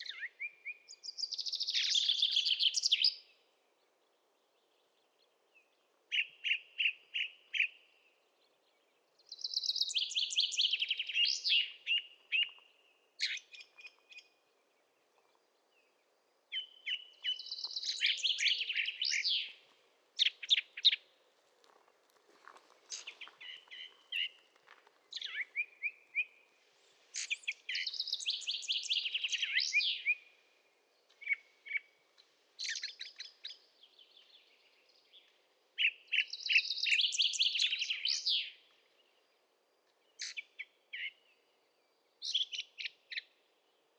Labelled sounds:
Ring Ouzel (Turdus torquatus)
- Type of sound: song